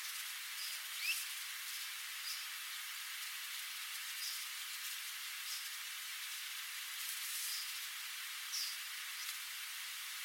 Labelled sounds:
Nutting's Flycatcher (Myiarchus nuttingi)
- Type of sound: call
- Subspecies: inquietus
- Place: Bill Williams River National Wildlife Refuge, La Paz County, Arizona, United States
- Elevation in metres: 180
- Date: 2015-06-11 10:00
- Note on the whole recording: Giving loud "wheeep" calls. Heard at close range initially, used playback to bring back closer again for audio recordings. Continuing resident birds along the Bill Williams River, where this vagrant has bred. Apparent pair present. Same individual as XC253769